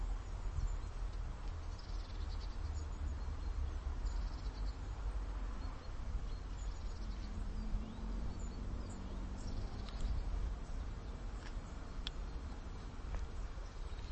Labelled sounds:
Eurasian Blue Tit (Cyanistes caeruleus)
- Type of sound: call
- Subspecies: caeruleus
- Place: Gmina Kęty (near Kęty), Powiat oświęcimski, Małopolskie, Poland
- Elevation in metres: 280
- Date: 2022-02-16 14:00